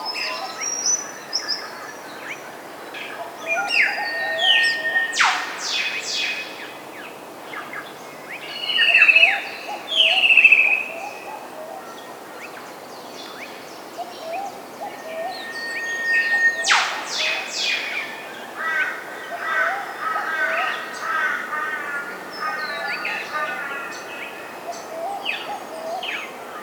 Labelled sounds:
Fan-tailed Cuckoo (Cacomantis flabelliformis)
- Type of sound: call
- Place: Maroochy Wetlands, Bli Bli, Queensland, Australia
- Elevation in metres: 10
- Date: 2015-07-07 07:51